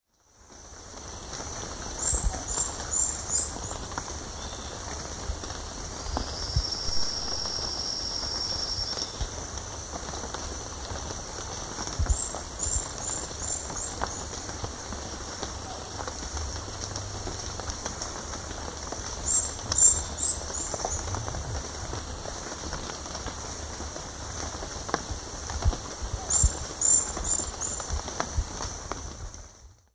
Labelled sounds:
Rufous-breasted Piculet (Picumnus rufiventris)
- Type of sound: calls
- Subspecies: rufiventris
- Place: Sucumbíos: 'La Selva Jungle Lodge', n bank Río Napo, Ecuador
- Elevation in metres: 250
- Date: 1995-01-25